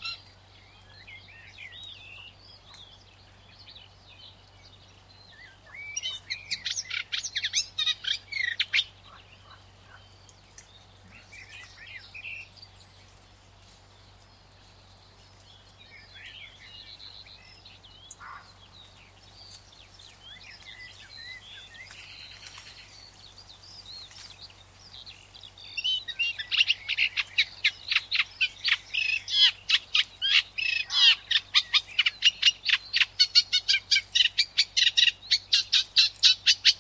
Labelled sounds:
Eurasian Reed Warbler (Acrocephalus scirpaceus)
- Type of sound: song